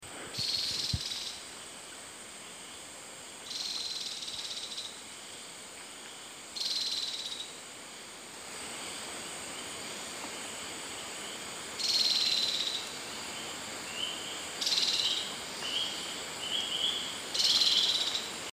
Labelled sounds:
Ferruginous-backed Antbird (Myrmoderus ferrugineus)
- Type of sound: alarm call
- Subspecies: ferrugineus
- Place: Saül, French Guiana
- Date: 2010-02-13 17:00